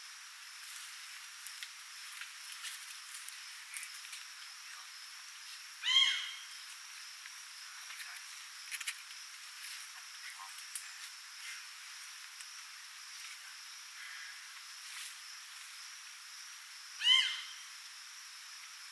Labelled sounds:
Guianan Cock-of-the-rock (Rupicola rupicola)
- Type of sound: call
- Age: adult
- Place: Potaro-Siparuni, Guyana
- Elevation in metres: 400
- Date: 2020-01-21 12:00
- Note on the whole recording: Natural calls from single individual, more than 40 meters distance with occasional views in dense mid-canopy foliage. Perched and not moving